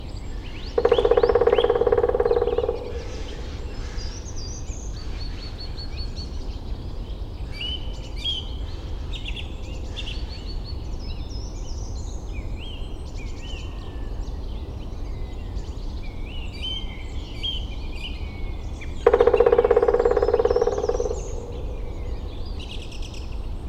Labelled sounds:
Black Woodpecker (Dryocopus martius)
- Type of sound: drumming
- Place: Karlsruhe (near Stutensee), Karlsruhe, Baden-Württemberg, Germany
- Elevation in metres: 110
- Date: 2018-03-11 09:00